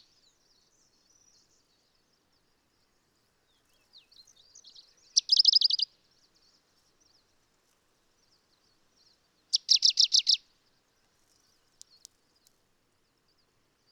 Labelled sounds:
Tickell's Leaf Warbler (Phylloscopus affinis)
- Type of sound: song